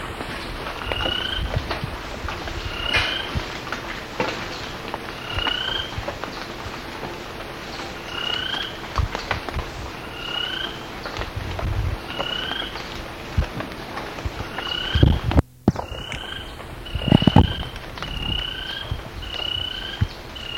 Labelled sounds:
Spillmann's Tapaculo (Scytalopus spillmanni)
- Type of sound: song
- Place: Sumaco Camp 2, Orellana Province, Ecuador
- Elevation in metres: 2500
- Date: 2003-11-15 14:00